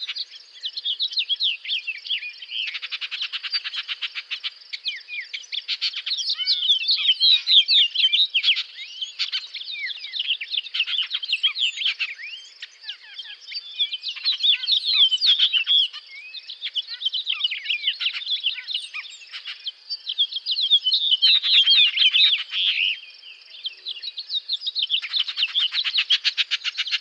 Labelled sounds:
Bullock's Oriole (Icterus bullockii)